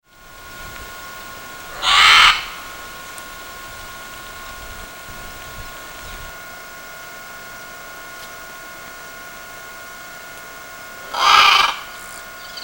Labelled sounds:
Red-and-green Macaw (Ara chloropterus)
- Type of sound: call
- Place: Rio Salobra, Miranda, Mato Grosso do Sul State, Brazil
- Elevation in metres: 120
- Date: 1991-06-30 08:00
- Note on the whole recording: Bird perched on higth tree. (Audio of video)